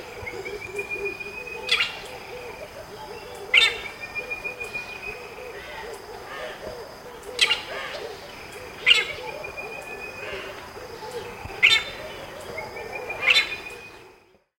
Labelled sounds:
Fork-tailed Drongo (Dicrurus adsimilis)
- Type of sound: call